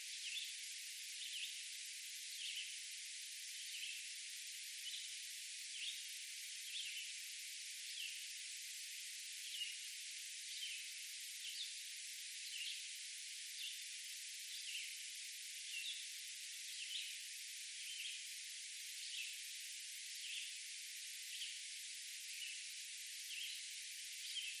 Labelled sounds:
Red-eyed Vireo (Vireo olivaceus)
- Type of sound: call
- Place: Algonquin Highlands, Haliburton County, Ontario, Canada
- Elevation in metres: 420
- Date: 2018-07-20 14:30
- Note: Habitat was a mixed forest of coniferous and hardwood trees with little vegetation on the forest floor. Sounds came from near the canopy. Amplified and high passed